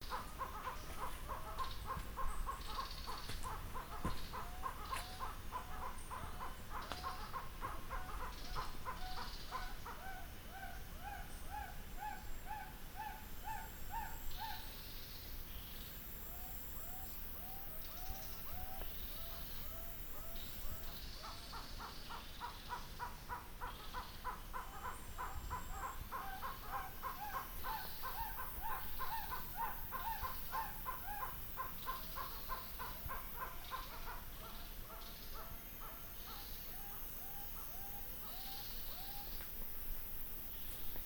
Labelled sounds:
Slaty-tailed Trogon (Trogon massena)
- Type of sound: song
- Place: Torti, San Francisco Nature Reserve, Panama
- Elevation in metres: 320
- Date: 2017-02-21 10:16
- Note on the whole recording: Two pairs of Slaty-tailed Trogons (e.g., 0:00) and one pair of Black-tailed Trogons (e.g., 0:10) evidently were in a territorial encounter here